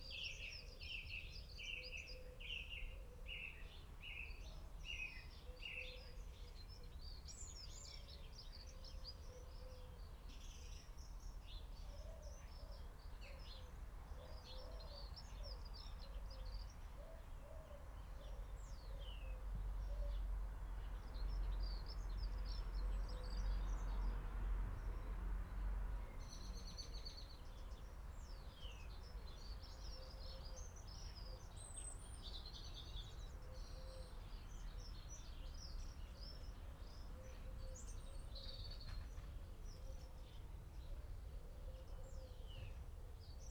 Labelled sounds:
Dunnock (Prunella modularis)